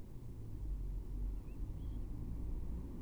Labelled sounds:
Sandwich Tern (Thalasseus sandvicensis)
- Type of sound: nocturnal flight call
- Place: Headington, Oxford, Oxfordshire, England, United Kingdom
- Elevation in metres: 90
- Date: 2020-09-17 22:00
- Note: Recorded using Tascam DR-05x recorder